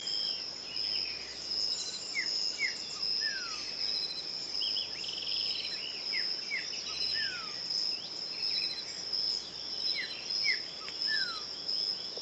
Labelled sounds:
Blue-grey Saltator (Saltator coerulescens)
- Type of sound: song
- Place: Santa María, Boyacá, Colombia
- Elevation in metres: 800
- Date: 2016-06-23 09:37